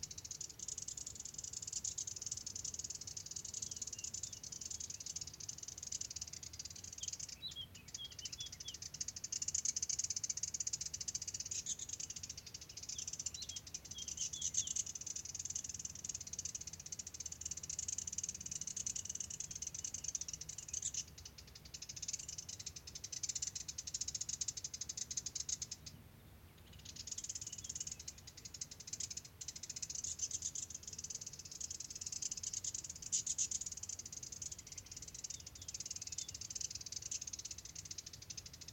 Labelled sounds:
Sardinian Warbler (Curruca melanocephala)
- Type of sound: alarm call